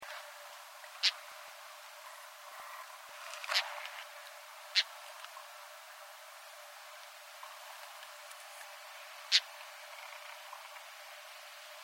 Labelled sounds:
Pied Wheatear (Oenanthe pleschanka)
- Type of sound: call
- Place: Qatbit Central Desert, Oman
- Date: 2002-11-11
- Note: femala calling